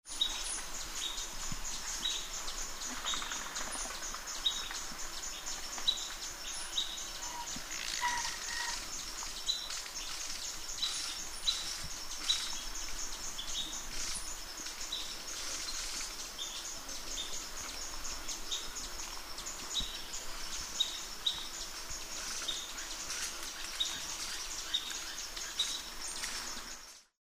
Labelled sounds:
Hammond's Flycatcher (Empidonax hammondii)
- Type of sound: call
- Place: Vega del Volcan, San Marcos, Guatemala
- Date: 2024-02-14 16:00